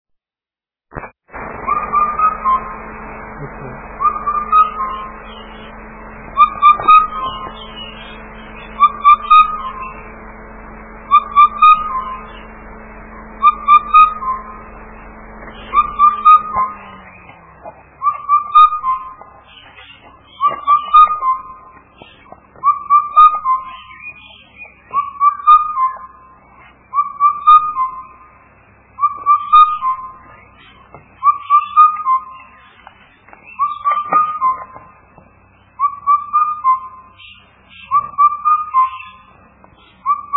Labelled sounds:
Indian Cuckoo (Cuculus micropterus)
- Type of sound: call
- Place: Bandipur, Chamarajanagar, Karnataka, India
- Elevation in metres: 1000
- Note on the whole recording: Recording not modified. Deciduous forest. Bird heard in canopy